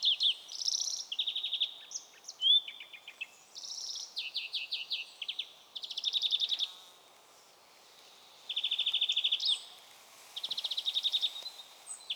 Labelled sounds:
European Greenfinch (Chloris chloris)